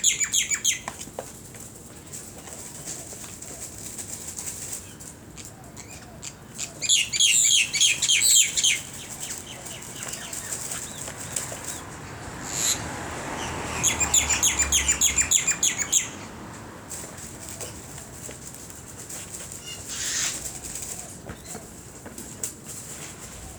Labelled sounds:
Common Myna (Acridotheres tristis)
- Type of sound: song